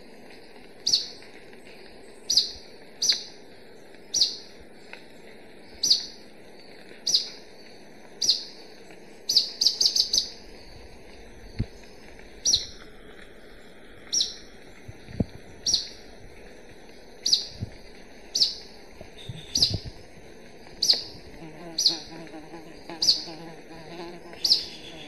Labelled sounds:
Ornate Flycatcher (Myiotriccus ornatus)
- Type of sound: call